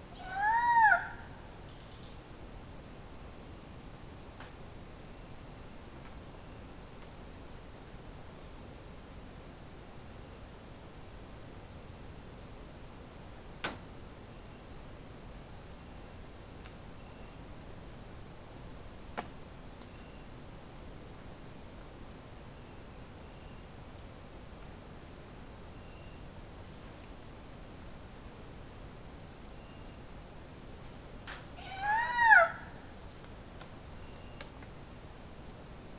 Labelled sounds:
Black-banded Owl (Strix huhula)
- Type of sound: call